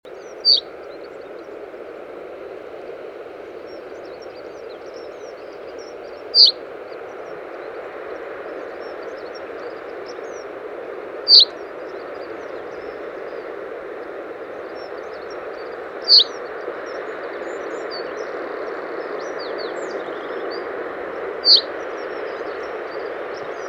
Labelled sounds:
Common Reed Bunting (Emberiza schoeniclus)
- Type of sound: call
- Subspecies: schoeniclus
- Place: Rubha Thairbeirt, Ros an Ear, Na Gaidhealtachd, Scotland, United Kingdom
- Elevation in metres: 10
- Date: 2022-03-16 19:49